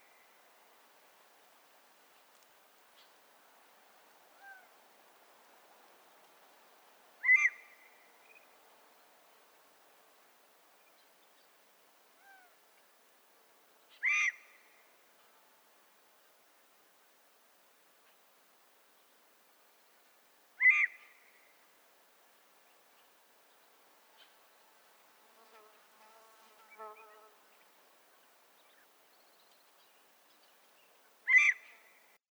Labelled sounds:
Scaled Quail (Callipepla squamata)
- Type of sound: call
- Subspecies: pallida
- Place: Willow Tank, San Simon Valley, Cochise County, Arizona, United States
- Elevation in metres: 1200
- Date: 2009-05-17 07:54